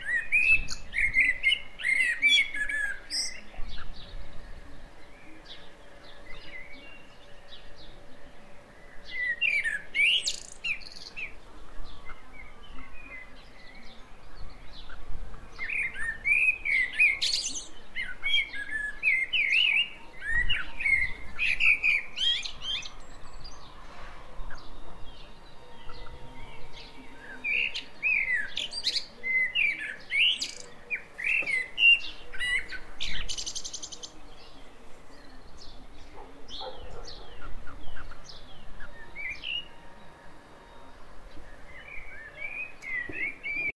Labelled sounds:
Common Blackbird (Turdus merula)
- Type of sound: song